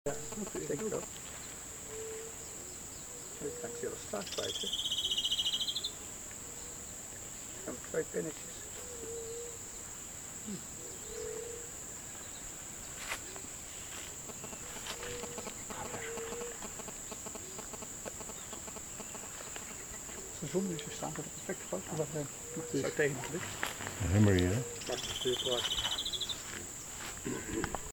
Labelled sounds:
Cinereous Becard (Pachyramphus rufus)
- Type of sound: song
- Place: Reserva Forestal_Victoria Caldas, Colombia
- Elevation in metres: 950
- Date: 2011-02-14 07:00